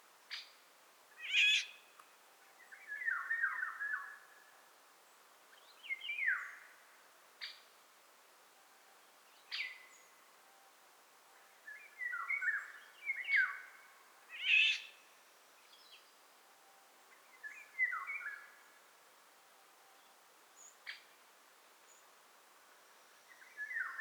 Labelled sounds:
Eurasian Golden Oriole (Oriolus oriolus)
- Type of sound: call, song
- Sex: female, male
- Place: Kampinos NP, mazowieckie, Poland
- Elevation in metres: 70
- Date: 2020-07-14 07:10